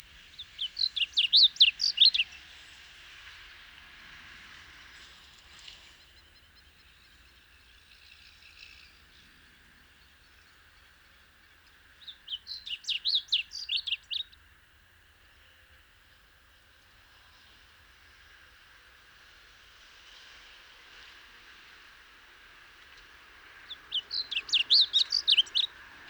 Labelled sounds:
Blue Grosbeak (Passerina caerulea)
- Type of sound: song
- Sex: male
- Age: adult
- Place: Laguna de Texcoco, Texcoco Municipality, Estado de México, Mexico
- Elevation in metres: 2200
- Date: 2022-08-15 11:33